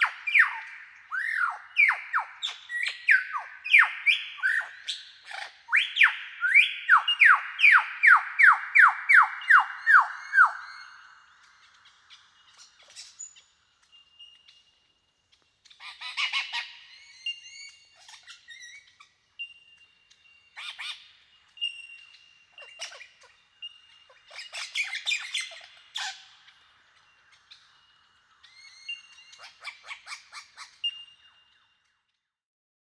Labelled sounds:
Superb Lyrebird (Menura novaehollandiae)